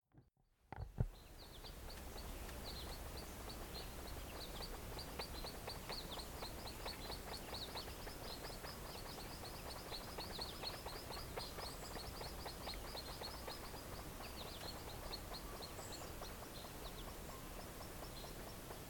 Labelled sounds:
Ruffed Grouse (Bonasa umbellus)
- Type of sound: call
- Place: Dromore Trail South Loop, Canada
- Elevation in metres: 20
- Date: 2020-08-15 10:01
- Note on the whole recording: Group of 5 birds